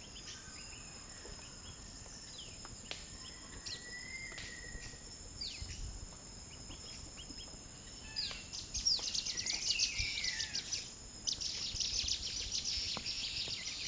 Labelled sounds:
Dot-winged Antwren (Microrhopias quixensis)